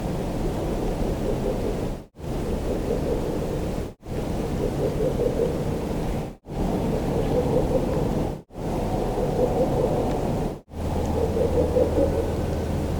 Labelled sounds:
Ural Owl (Strix uralensis)
- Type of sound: alarm call
- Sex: female
- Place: Gisslaren, Uppland, Sweden
- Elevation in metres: 30
- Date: 2021-02-28 17:29
- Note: Extract from XC625494